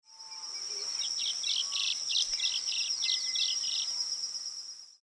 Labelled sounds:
White-rumped Swallow (Tachycineta leucorrhoa)
- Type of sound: flight call
- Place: Bom Jardim da Serra, Bom Jardim da Serra, Santa Catarina, Brazil
- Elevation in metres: 1400
- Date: 2014-11-20 18:30